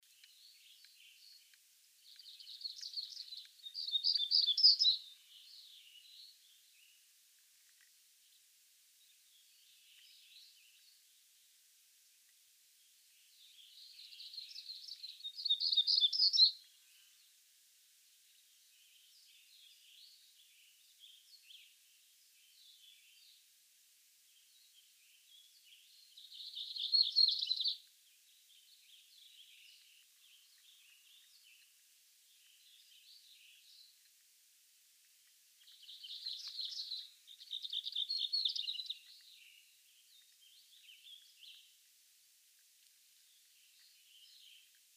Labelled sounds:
Black-throated Grey Warbler (Setophaga nigrescens)
- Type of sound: song
- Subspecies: halseii
- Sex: male
- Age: adult
- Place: Snake Creek, Great Basin N.P., Nevada, United States
- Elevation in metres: 2000
- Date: 2018-06-09 07:05
- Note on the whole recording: one male singing 1-4m up in the pinyons and junipers, during which another bird showed up, not really seen well, and sang from inside the top of a 7m pinyon, giving what sounded like a buzzier, lower song, just two trees away from the primary bird, possibly a bird from the adjacent territory, which then departed; looks like 2nd bird was around 1:45 to 3:00 or so; primary bird much closer/louder after 3:02